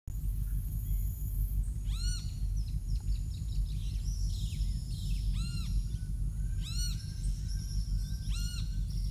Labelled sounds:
Great Kiskadee (Pitangus sulphuratus)
- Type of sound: song
- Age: adult
- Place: Corregimiento de Cristóbal (near Gamboa), Colón, Provincia de Colón, Panama
- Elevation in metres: 70
- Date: 2017-09-17 08:50
- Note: The iPhone SE recording was not modified in any way. Habitat: forest fragmentation, forest edges, grassy right of way. Behavior: the bird flew along the right of way then landed in a perching tree at the edge of the right way. Thank you to Kent Livezey for doing the ID on the background species! The following is my take on the IDs along the timeline: 4-5 sec: Fasciated Antshrike 6-9 sec: Rusty-margined Flycatcher 7-9 sec: Tropical Kingbird 2, 5.6, 6.5, 8.5 sec: Great Kiskadee Regards, Larry